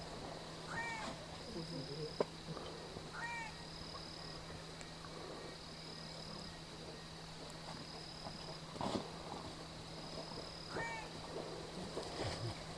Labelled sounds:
Blue Bird-of-paradise (Paradisaea rudolphi)